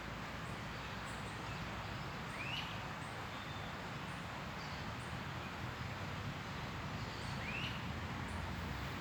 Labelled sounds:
Great Crested Flycatcher (Myiarchus crinitus)
- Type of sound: call
- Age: adult
- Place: Parque de Multicentro, Cali, Valle del Cauca, Colombia
- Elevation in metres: 1000
- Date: 2020-04-02 07:00
- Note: One individuals in a tree. Recorded with Samsung A7, original in wav format, not modified